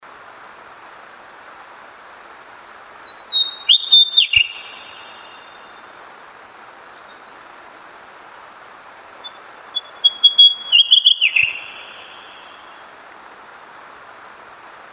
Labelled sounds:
Grey-bellied Tesia (Tesia cyaniventer)
- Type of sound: song
- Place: Mawkdok Viewpoint Trail, Duwansing Syiem Bridge, East Khasi Hills, Meghalaya, India
- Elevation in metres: 1880
- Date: 2017-04-15 09:30